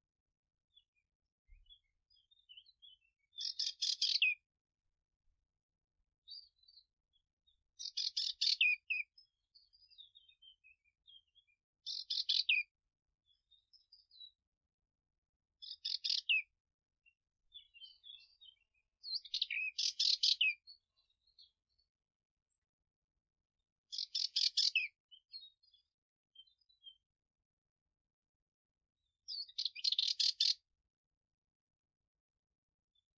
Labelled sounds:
Dartford Warbler (Curruca undata)